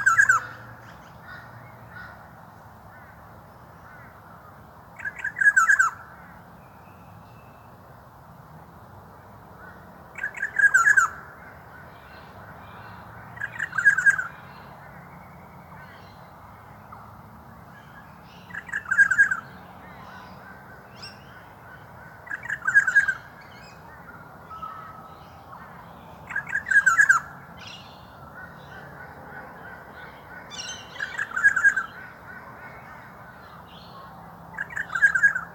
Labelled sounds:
Olive-backed Oriole (Oriolus sagittatus)
- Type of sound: song